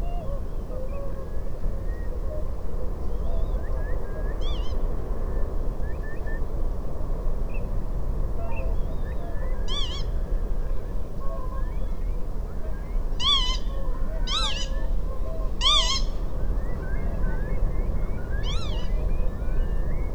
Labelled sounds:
Northern Lapwing (Vanellus vanellus)
- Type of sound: alarm call
- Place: Tacumshin Lake (East End), County Wexford, Ireland
- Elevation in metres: 0
- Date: 2023-02-12 01:30
- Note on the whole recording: Call, alarm call